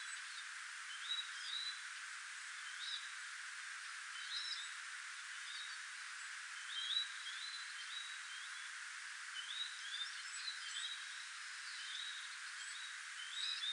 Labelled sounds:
Eurasian Siskin (Spinus spinus)